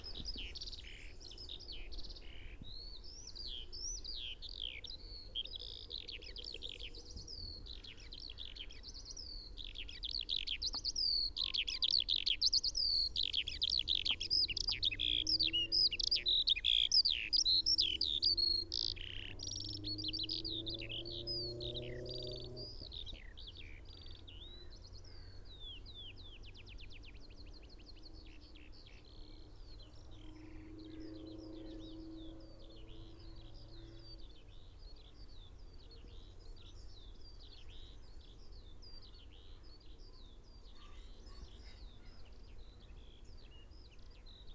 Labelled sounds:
Eurasian Skylark (Alauda arvensis)
- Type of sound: song
- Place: Ryedale District (near West Heslerton), North Yorkshire, England, United Kingdom
- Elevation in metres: 170
- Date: 2017-04-09 07:17